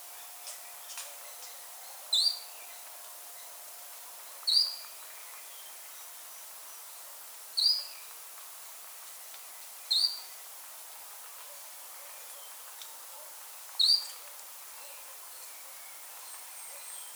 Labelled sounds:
Painted Manakin (Machaeropterus eckelberryi)
- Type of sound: song